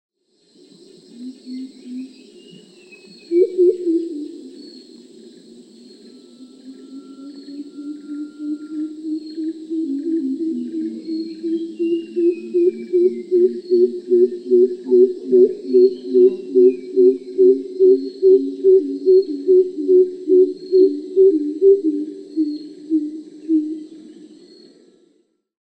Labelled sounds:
Greater Coucal (Centropus sinensis)
- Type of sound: song
- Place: Rainforest Discovery Center, Sepilok, Sabah, Borneo, Malaysia
- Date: 2017-02-10 12:00